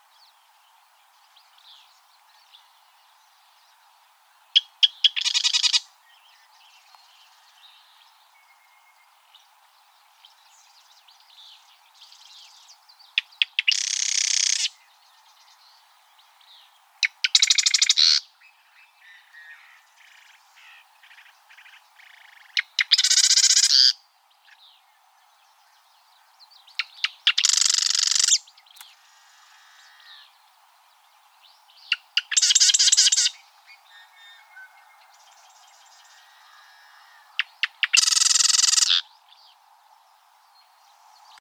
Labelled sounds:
Marsh Wren (Cistothorus palustris)
- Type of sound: song